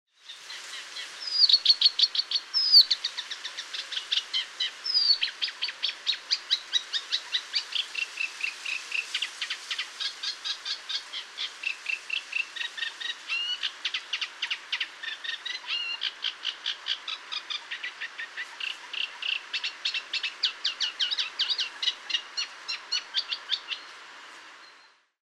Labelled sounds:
African Reed Warbler (Acrocephalus baeticatus)
- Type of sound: song
- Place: Tornada e Salir do Porto (near Caldas da Rainha), Caldas da Rainha, Leiria, Portugal
- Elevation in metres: 10
- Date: 2018-05-08 11:00